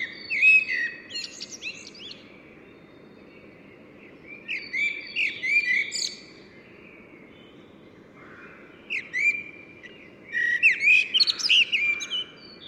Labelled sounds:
Common Blackbird (Turdus merula)
- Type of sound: song